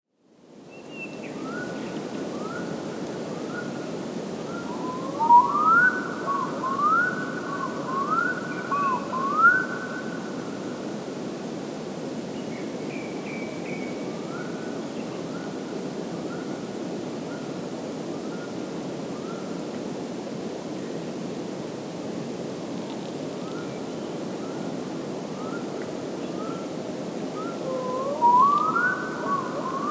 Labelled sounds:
Black-throated Loon (Gavia arctica)
- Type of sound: song
- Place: Älvdalen Municipality, Dalarna County, Sweden
- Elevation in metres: 700
- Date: 2022-05-30 23:30